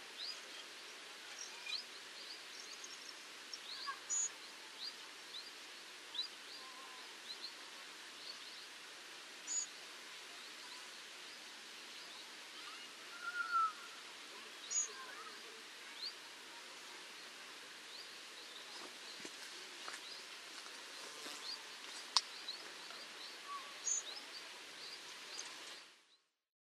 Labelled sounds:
Dunnock (Prunella modularis)
- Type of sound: call